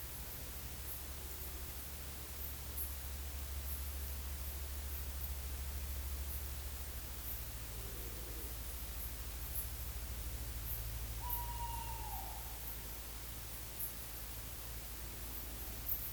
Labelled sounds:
Tawny Owl (Strix aluco)
- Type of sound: song
- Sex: male
- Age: adult
- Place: Plavecké Podhradie, Malacky District, Bratislava Region, Slovakia
- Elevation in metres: 480
- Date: 2018-09-19 21:00
- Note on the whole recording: another male from the same site and night, lime-oak-beech-ash old forest stand, no editing